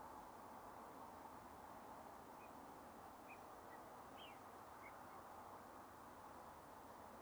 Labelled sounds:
Eurasian Wigeon (Mareca penelope)
- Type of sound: flight call, nocturnal flight call
- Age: adult
- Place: Ribble Valley District (near Mellor), Lancashire, England, United Kingdom
- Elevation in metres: 190
- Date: 2024-02-26 21:04
- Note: nocmig recording over a sem-rural garden. Noise reduced